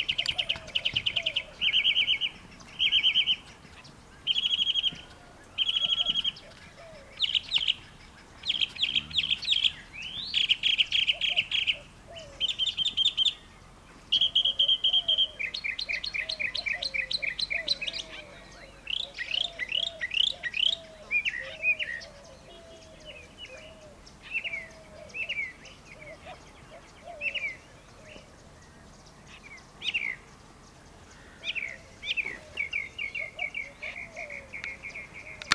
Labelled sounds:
Tropical Mockingbird (Mimus gilvus)
- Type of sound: song